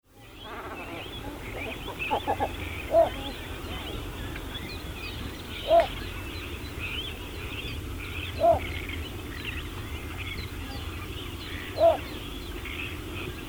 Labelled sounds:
Little Bittern (Ixobrychus minutus)
- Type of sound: song
- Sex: male
- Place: Skarvesøen, Nordstrand, Skagen, Frederikshavn Municipality, North Denmark Region, Denmark
- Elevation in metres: 0
- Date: 2020-06-07 18:30
- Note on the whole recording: A rare visitor, the first to Skagen at the North point of Denmark. Often seen and heard this first day. A Cormorant colony with chicks in the background